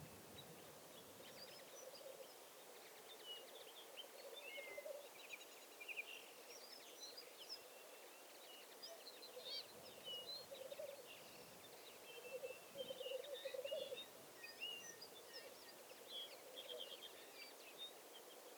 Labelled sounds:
Black Grouse (Lyrurus tetrix)
- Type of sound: song